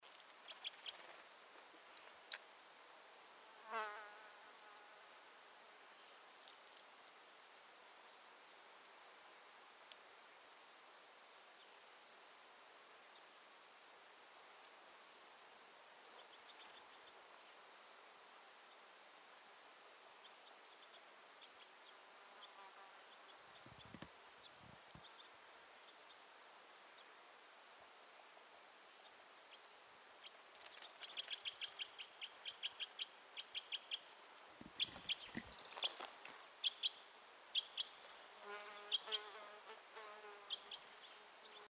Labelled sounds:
Red Crossbill (Loxia curvirostra)
- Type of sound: flight call
- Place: Crest Trail, Chiricahua Mountains, United States
- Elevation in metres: 2700
- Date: 2014-07-30 09:29
- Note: calls right at start from a bird that flew a short way in the canopy, one of a group of about four, same as earlier; at the end, a male flying out in long-distance flight; these seem like a variant in note shape from Type 6, but I'm not sure of anything, which I would be tempted to call Type 4 (lower frequency, note shape different from typical Type 6); recording from five minutes earlier of Type 6 is XC399191, and given that the birds I recorded just minutes before and after are typical of Type 6, I suspect this is, too (I know multiple types can occur together, but Type 2 is scarce here, especially at this time of year); this variant was also in XC399194, along with one regular Type 6, and XC399193 has more Type 6 from this area at this time